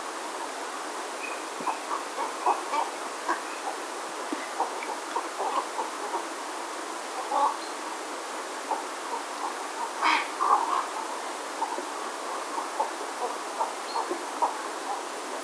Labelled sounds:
Western Cattle Egret (Bubulcus ibis)
- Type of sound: call